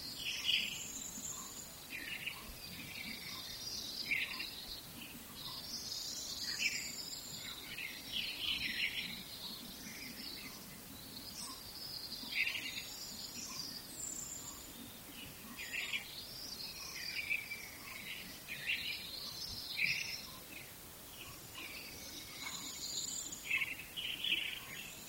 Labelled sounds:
Siberian Thrush (Geokichla sibirica)